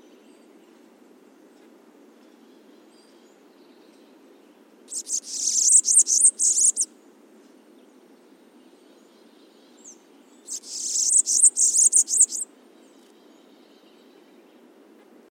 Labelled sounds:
Bananaquit (Coereba flaveola)
- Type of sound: song